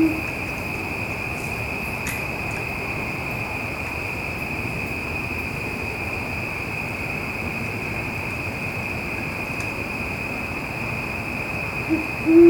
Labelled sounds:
Great Horned Owl (Bubo virginianus)
- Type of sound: call